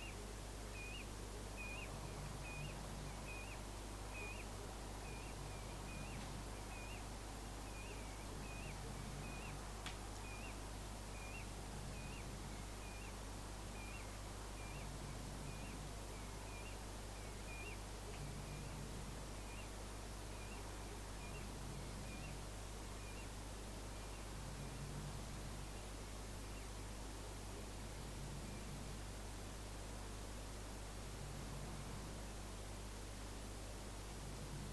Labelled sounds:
Common Ringed Plover (Charadrius hiaticula)
- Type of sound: nocturnal flight call